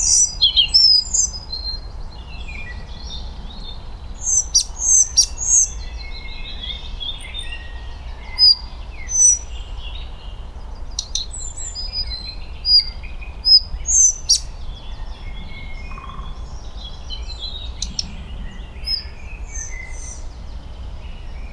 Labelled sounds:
Collared Flycatcher (Ficedula albicollis)